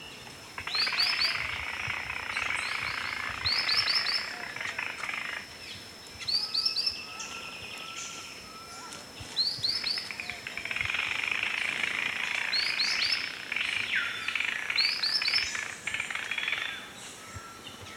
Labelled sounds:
Black-girdled Barbet (Capito dayi)
- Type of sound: call
- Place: Rio Cristalino Jungle Lodge, Mato Grosso, Brazil
- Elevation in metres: 200
- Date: 2005-07-21 09:00
- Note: ID certainty 90%. (Archiv. tape 372 side A track 25 seq. C)